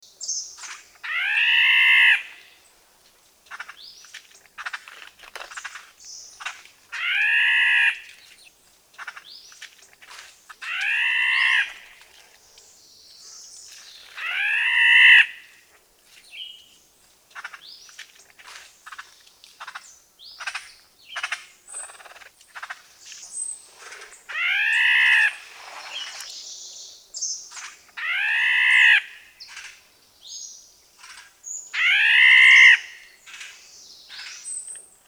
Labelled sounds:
Chestnut-sided Shrike-Vireo (Vireolanius melitophrys)
- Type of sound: call
- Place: Volcan Nieve, Jalisco, Mexico
- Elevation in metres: 3000
- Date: 2015-05-30 08:00
- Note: agitated calls from one of three birds, in response to playback. While calling the birds were moving fairly low (3m or so) off the ground in dense pine-oak woodland with some fir trees mixed in